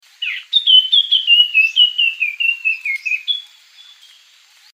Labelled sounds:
Puff-throated Babbler (Pellorneum ruficeps)
- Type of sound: song
- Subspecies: deignani
- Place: Cuc Phuong National Park, Vietnam
- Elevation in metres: 500
- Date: 2010-03-21